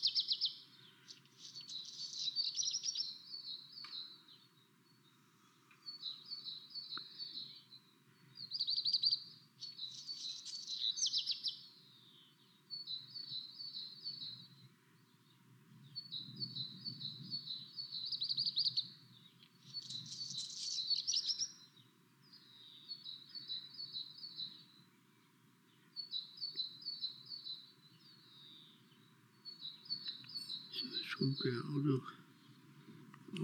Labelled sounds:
Black Redstart (Phoenicurus ochruros)
- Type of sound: song